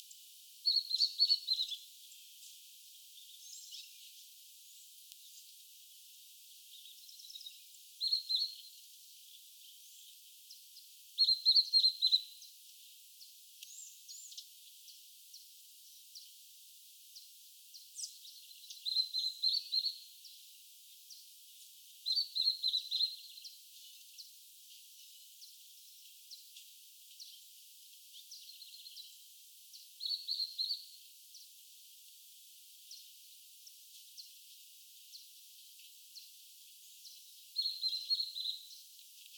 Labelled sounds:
Masked Gnatcatcher (Polioptila dumicola)
- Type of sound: song
- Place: Ubajay, Colón Department, Entre Ríos Province, Argentina
- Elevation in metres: 40
- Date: 2023-07-20 09:30